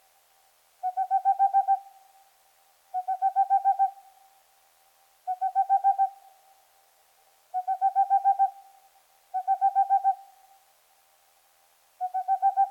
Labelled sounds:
Boreal Owl (Aegolius funereus)
- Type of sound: song